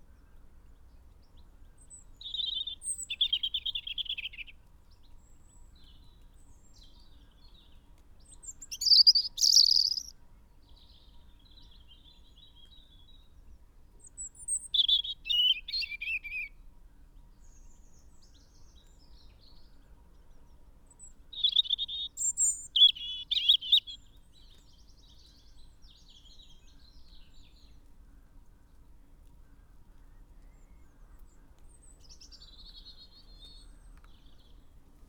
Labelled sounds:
European Robin (Erithacus rubecula)
- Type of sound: song